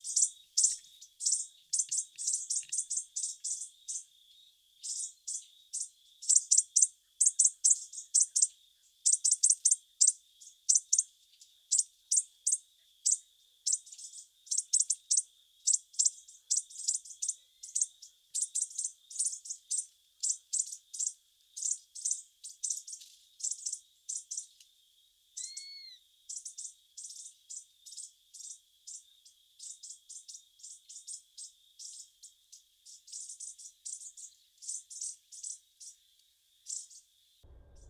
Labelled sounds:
American Bushtit (Psaltriparus minimus)
- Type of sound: call
- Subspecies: melanotis
- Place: San Agustín Etla, Oaxaca, Mexico
- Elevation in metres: 1800
- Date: 2020-07-18 08:30
- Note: wildtronics mono amplified, tascam DR05 audacity normalized -10db, aufilter. oak forest